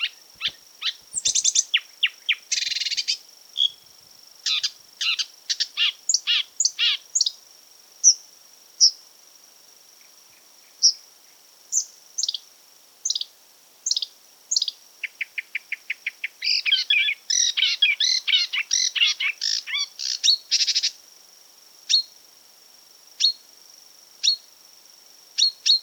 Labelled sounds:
Marsh Warbler (Acrocephalus palustris)
- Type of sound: song